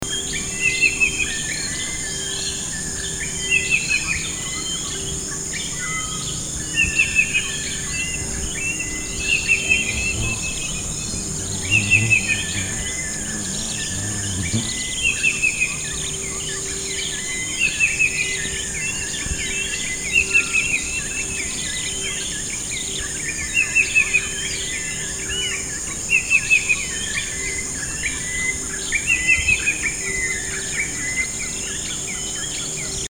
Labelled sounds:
Banded Bay Cuckoo (Cacomantis sonneratii)
- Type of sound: song
- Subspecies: fasciolatus
- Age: adult
- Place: Kinabatangan District (near Kinabatangan), Bahagian Sandakan, Sabah, Malaysia
- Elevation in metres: 10
- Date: 2022-05-28 06:00